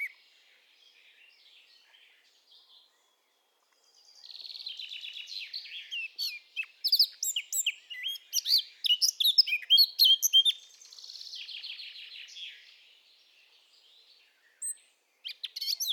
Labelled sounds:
Eurasian Blackcap (Sylvia atricapilla)
- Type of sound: song